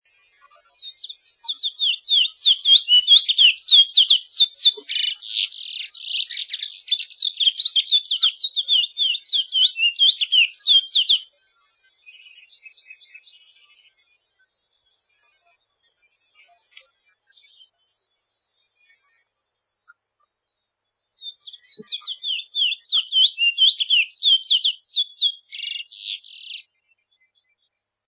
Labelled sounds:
Chestnut-bellied Seed Finch (Sporophila angolensis)
- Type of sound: song
- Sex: male
- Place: Finca Santa Helena, Delta Amacuro, Venezuela
- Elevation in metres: 10
- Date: 2007-05-21 10:30
- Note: Male singing from treetop